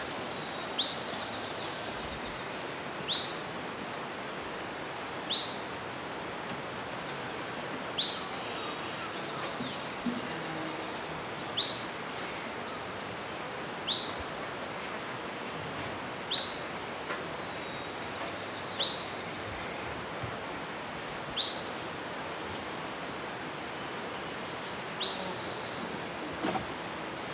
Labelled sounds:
Cordilleran Flycatcher (Empidonax occidentalis)
- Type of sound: call
- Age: adult
- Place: Weston Pass Rd, Park County, Colorado, United States
- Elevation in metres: 3100
- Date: 2023-07-19 9:19
- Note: 2 note call